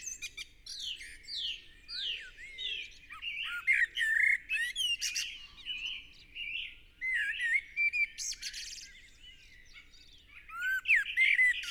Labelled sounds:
Common Blackbird (Turdus merula)
- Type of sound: song